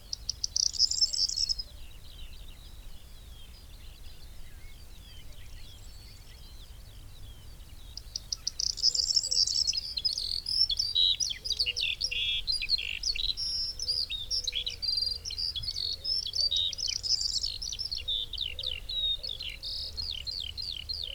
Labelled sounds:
Corn Bunting (Emberiza calandra)
- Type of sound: song